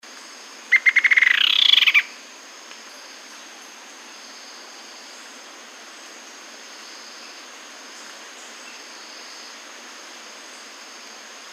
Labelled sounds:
Rusty-winged Antwren (Herpsilochmus frater)
- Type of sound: song
- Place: Tunnel near Tarapoto, San Martin, Peru
- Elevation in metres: 1100
- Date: 2009-12-24 09:00